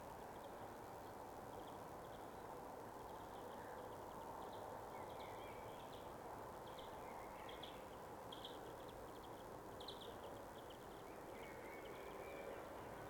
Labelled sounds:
European Greenfinch (Chloris chloris)
- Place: Great Britain (near Highbridge), Somerset, England, United Kingdom
- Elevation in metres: 10
- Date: 2021-03-08 05:30
- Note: Partly cloudy approx 45 minutes before civil twilight